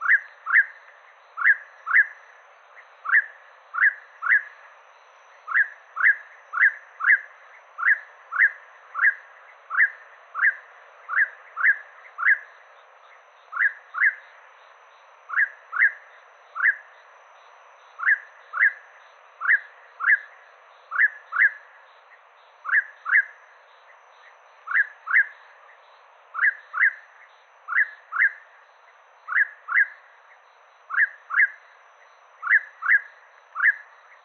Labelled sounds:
Puerto Rican Nightjar (Antrostomus noctitherus)
- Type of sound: song
- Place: Yauco, Yauco, Puerto Rico
- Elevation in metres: 0
- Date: 2016-03-12 20:30